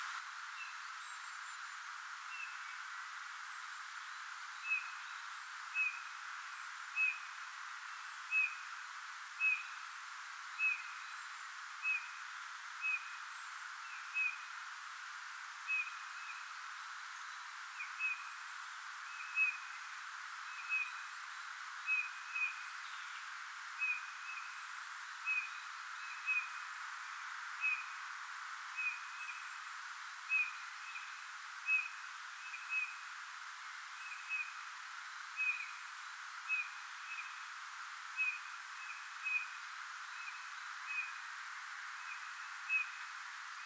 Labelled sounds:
Eurasian Bullfinch (Pyrrhula pyrrhula)
- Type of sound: call, song
- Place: Siebentischwald, Augsburg, Bavarian Swabia, Bavaria(katta 1), Germany
- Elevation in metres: 500
- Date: 2016-02-09 17:00